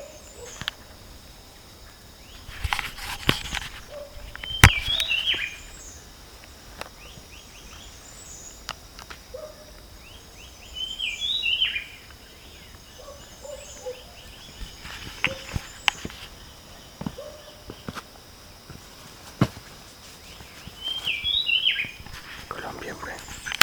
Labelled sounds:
Speckle-breasted Wren (Pheugopedius sclateri)
- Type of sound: song